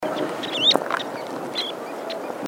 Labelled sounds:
Semipalmated Plover (Charadrius semipalmatus)
- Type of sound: flight call
- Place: Ventanilla Beach, Lima dept., Peru
- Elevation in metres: 1
- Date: 2011-08-13 11:50
- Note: Calls from a single bird flushed off of mudflat by me